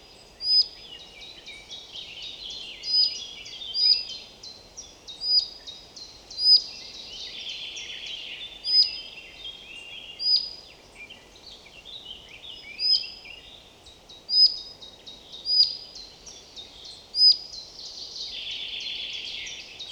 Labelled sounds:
Collared Flycatcher (Ficedula albicollis)
- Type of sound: call